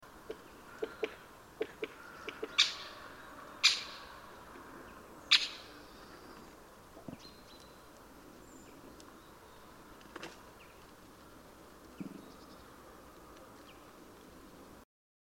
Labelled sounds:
Great Spotted Woodpecker (Dendrocopos major)
- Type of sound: call, drumming
- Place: Saint-Albin-de-Vaulserre, Isère, Auvergne-Rhône-Alpes, France
- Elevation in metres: 320
- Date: 2019-01-01 08:30
- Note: couple de pic épeiche